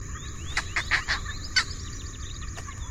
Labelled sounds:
Green Heron (Butorides virescens)
- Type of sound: alarm call
- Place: Cosoleacaque, Veracruz, Mexico
- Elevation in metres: 10
- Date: 2016-08-18 07:30